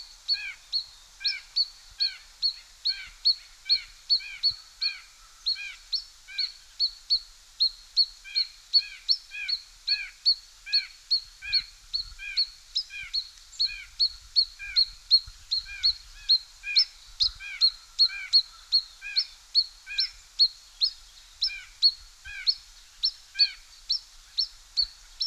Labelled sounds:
Pygmy Nuthatch (Sitta pygmaea)
- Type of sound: call